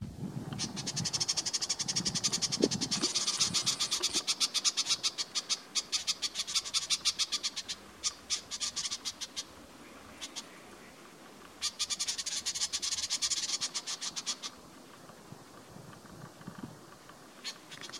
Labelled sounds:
Yemen Warbler (Curruca buryi)
- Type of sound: call
- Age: adult
- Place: Abha, Aseer Province, Saudi Arabia
- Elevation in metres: 2700
- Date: 2020-01-11 07:30
- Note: lured in by pishing